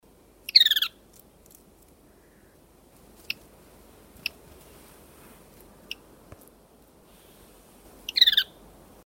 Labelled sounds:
Magellanic Tapaculo (Scytalopus magellanicus)
- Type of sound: call, song
- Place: Lago Verde, Coihaique, Aysén, Chile
- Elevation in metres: 550
- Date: 2019-02-23 12:00